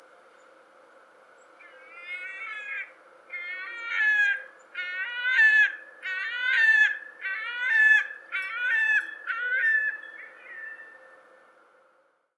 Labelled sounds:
Yellow-legged Gull (Larus michahellis)
- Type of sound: call, flight call
- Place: El Prat de Llobregat, Spain
- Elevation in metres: -1840
- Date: 2019-11-19 8:00
- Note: Commuting bird. Unmanned rooftop recording